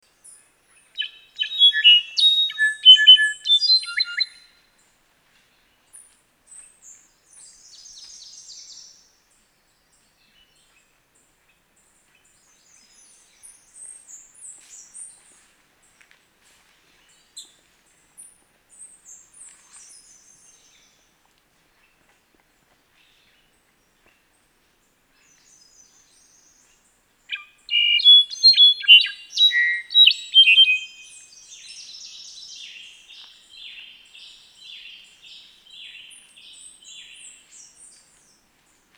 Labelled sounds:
Slate-colored Solitaire (Myadestes unicolor)
- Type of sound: song
- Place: Oaxaca-Tuxtepec Highway, above Valle Nacional, Oaxaca, Mexico
- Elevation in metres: 1600
- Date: 2015-03-21 13:00